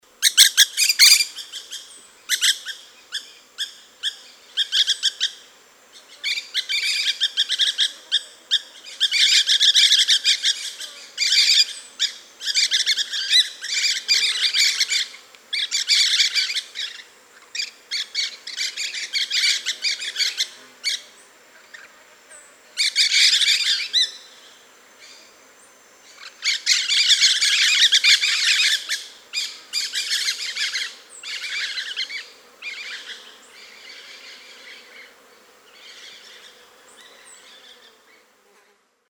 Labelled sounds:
Santarem Parakeet (Pyrrhura amazonum)
- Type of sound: call
- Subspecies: snethlageae
- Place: Cristalino Jungle Lodge, MT, Brazil
- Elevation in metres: 250
- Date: 2003-04-05 08:11
- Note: Serra trail - dry woodland on rocky summit - natural sounds of flock of c. 15 birds - flew into tree and then out